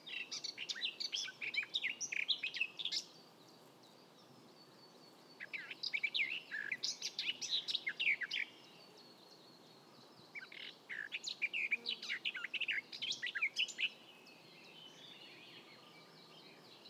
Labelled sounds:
Garden Warbler (Sylvia borin)